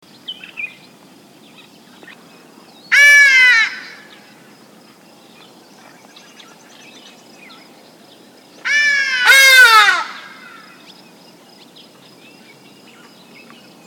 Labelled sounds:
Hadada Ibis (Bostrychia hagedash)
- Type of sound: call
- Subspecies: hagedash
- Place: Benfontijn Gamereserve, Lejweleputswa, Free State, South Africa
- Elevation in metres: 1200
- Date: 2013-01-18